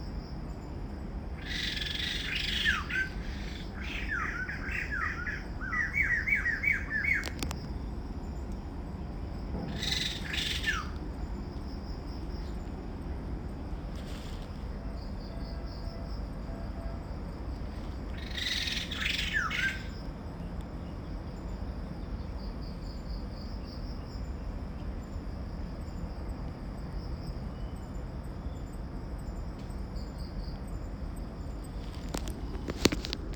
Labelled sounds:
White-crested Laughingthrush (Garrulax leucolophus)